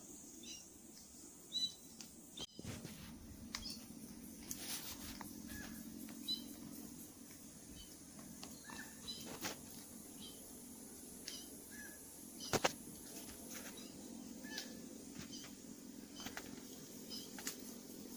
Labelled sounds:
Glossy Black Cockatoo (Calyptorhynchus lathami)
- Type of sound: begging call